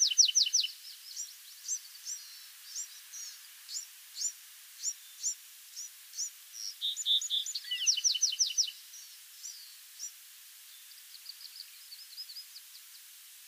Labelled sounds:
Bewick's Wren (Thryomanes bewickii)
- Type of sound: song